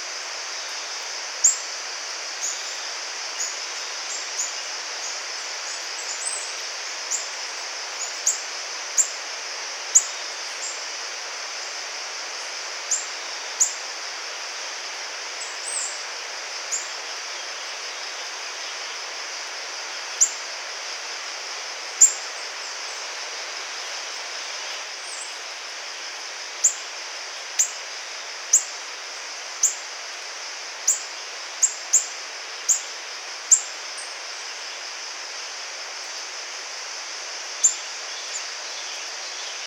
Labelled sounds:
Blue-cheeked Flowerpecker (Dicaeum maugei)
- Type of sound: call